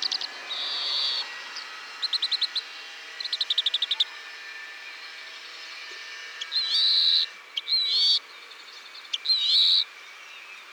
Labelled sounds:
Grey-capped Greenfinch (Chloris sinica)
- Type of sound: song